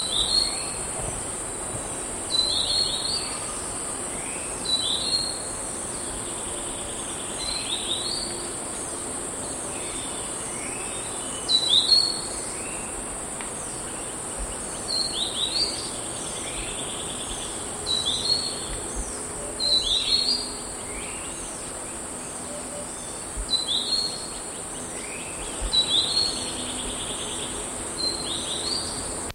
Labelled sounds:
Grey-headed Canary-flycatcher (Culicicapa ceylonensis)
- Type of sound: song
- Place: Java, Cibodas NP, Indonesia
- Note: Previously published on AVoCet as AV5224. Certainty: slightly less than 100%. ID determined by: in field thought to be Javan Grey-throated White-eye but not seen very well. GPS: estimate from Google Earth